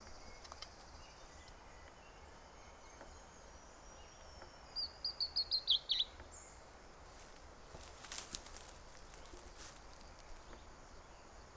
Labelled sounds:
Bertoni's Antbird (Drymophila rubricollis)
- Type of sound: song
- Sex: male
- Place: Cainguás, Misiones Province, Argentina
- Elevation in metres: 190
- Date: 2014-10-26 15:30
- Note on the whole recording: La especie se manifestó espontáneamente mientras forrajeaba a muy baja altura, desplazándose bastante oculta dentro de un parche de tacuaras de Merostachys sp., en un claro de borde de selva, sobre el arroyo Cuña pirú. Esta selva se corresponde a la Selva Atlántica Interior o Selva paranaense